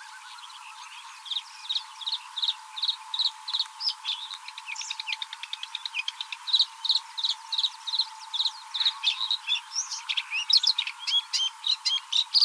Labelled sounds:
Bluethroat (Luscinia svecica)
- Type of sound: song